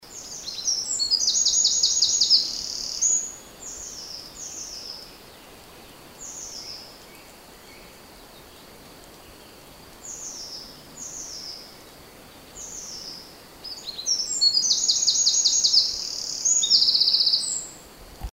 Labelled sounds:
Eurasian Wren (Troglodytes troglodytes)
- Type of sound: song
- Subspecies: troglodytes
- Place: Domaine du Rey, Lignairolles, France
- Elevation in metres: 300
- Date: 2011-05-09